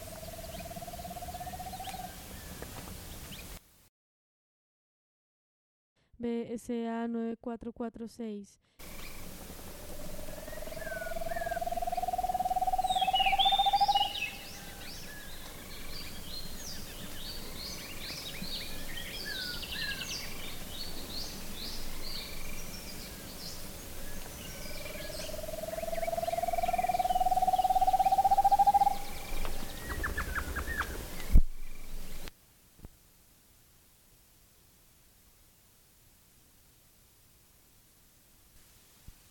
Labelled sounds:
Undulated Antpitta (Grallaria squamigera)